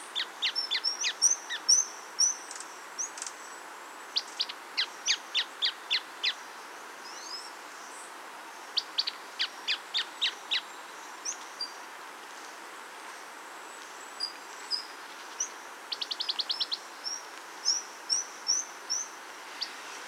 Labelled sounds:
White-throated Tyrannulet (Mecocerculus leucophrys)
- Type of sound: dawn song